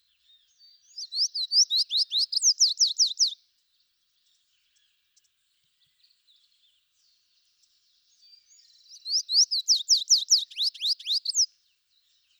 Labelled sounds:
Cinnamon-rumped Seedeater (Sporophila torqueola)
- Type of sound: song
- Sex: male
- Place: MEX, Oax, oaxaca Jardin Botanico, Mexico
- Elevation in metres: 1600
- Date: 2023-06-25 05:49